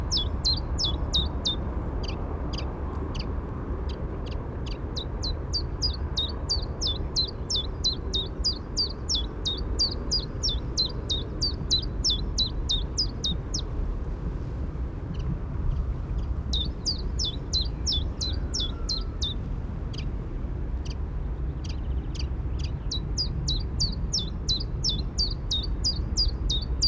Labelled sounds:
Common Chiffchaff (Phylloscopus collybita)
- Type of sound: song
- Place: Houghton Regis, Central Bedfordshire, England, United Kingdom
- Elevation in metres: 120
- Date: 2000-06-17
- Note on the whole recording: Chiffchaff song ... not filtered ... parabolic ... downloaded in mono ... background noise ... recorded early morning